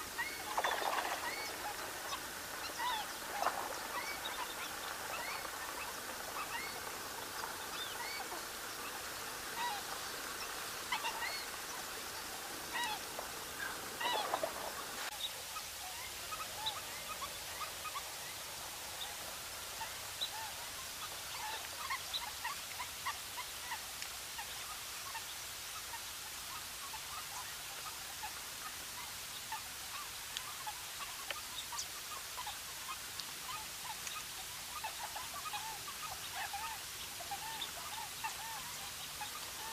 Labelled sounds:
Black-winged Stilt (Himantopus himantopus)
- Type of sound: call